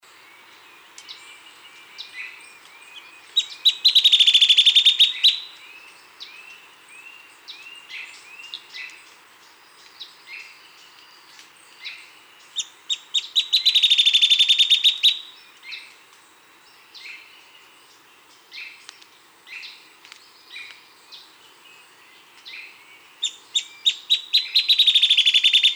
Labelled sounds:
Lesser Woodcreeper (Xiphorhynchus fuscus)
- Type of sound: song
- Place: Ubatuba, SP. Corcovado, Brazil
- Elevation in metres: 20
- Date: 1999-07-26 06:45